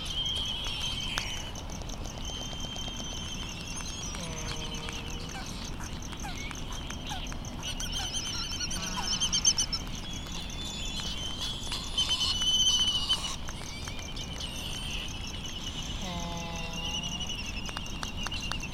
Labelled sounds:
Laysan Albatross (Phoebastria immutabilis)